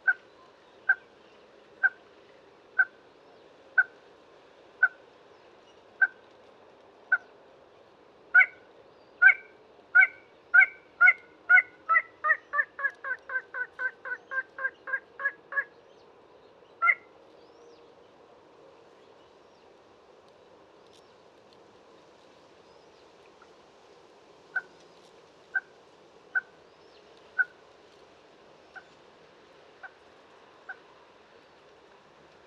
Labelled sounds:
Little Crake (Zapornia parva)
- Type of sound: song